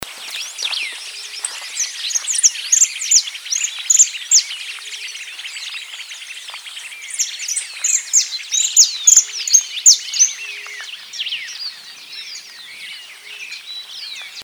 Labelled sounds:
Saffron Finch (Sicalis flaveola)
- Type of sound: song
- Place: Presa near Comarapa, Santa Cruz, Bolivia
- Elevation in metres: 1700
- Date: 2012-12-31 08:30
- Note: Two natural songs from an unseen individual about 4m up in lower portion of a tree in hilly deciduous woodland